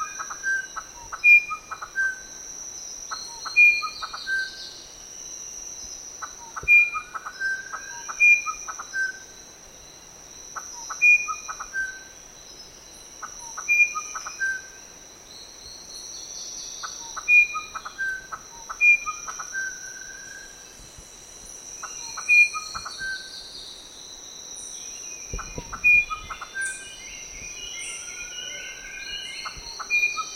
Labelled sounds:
Song Wren (Cyphorhinus phaeocephalus)
- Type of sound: song